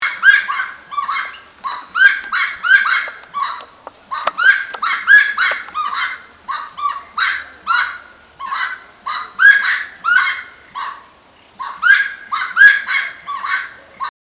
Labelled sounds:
Slaty-breasted Wood Rail (Aramides saracura)
- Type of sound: song
- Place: Serra Maracujá - Laurentino - Santa Catarina, Brazil
- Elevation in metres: 450
- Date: 2008-09-13 11:30
- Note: Borda de Mata